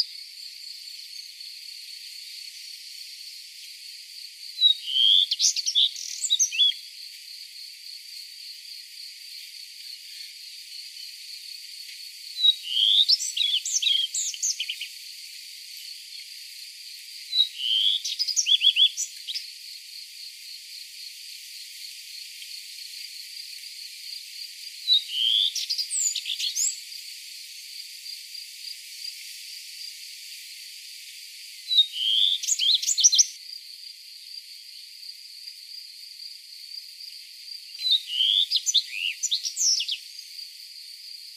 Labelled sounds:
Common Redstart (Phoenicurus phoenicurus)
- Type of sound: song